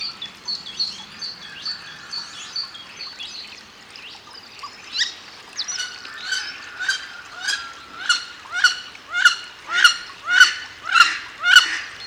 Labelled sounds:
Wood Duck (Aix sponsa)
- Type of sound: call
- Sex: female
- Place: Arrondissement de Quimper (near Plogoff), Finistere, Brittany, France
- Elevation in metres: 0
- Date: 2024-02-12 18:30